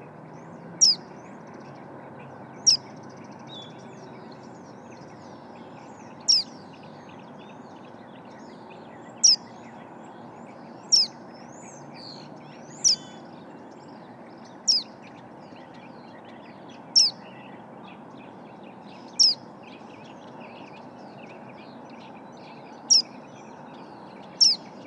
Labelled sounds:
Verdin (Auriparus flaviceps)
- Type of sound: call